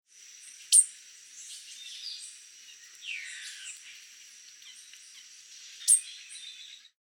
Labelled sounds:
Grey-headed Tanager (Eucometis penicillata)
- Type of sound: call
- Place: Esquinas lodge, Piedras Blancas NP, Puntarenas, Costa Rica
- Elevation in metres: 100
- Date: 2010-03-22 10:00
- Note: (Background: Bicoloured Antbird)